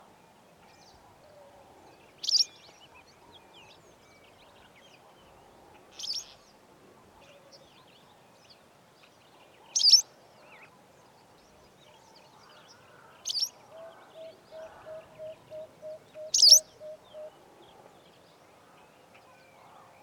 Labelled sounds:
Streaky-headed Seedeater (Crithagra gularis)
- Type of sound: call
- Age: adult
- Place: Makana Local Municipality (near Glen Ambrose), Western District, Eastern Cape, South Africa
- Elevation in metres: 400
- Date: 2021-03-28 09:00
- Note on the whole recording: Single note calls of the Streaky-headed Seedeater singing from the top of a bush in late summer